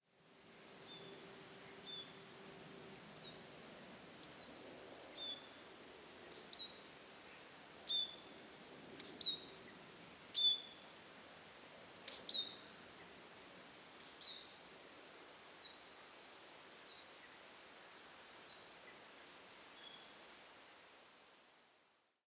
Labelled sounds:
Eurasian Siskin (Spinus spinus)
- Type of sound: flight call
- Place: Kanaküla, Saarde Parish, Pärnu maakond, Estonia
- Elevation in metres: 40
- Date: 2020-03-22 10:00